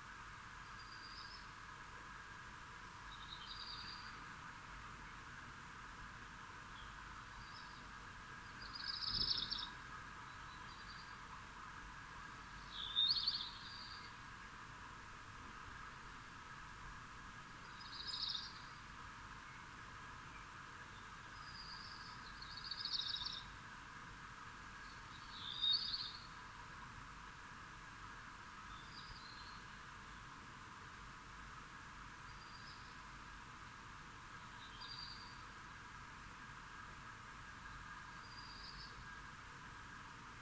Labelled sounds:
Black Redstart (Phoenicurus ochruros)
- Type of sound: call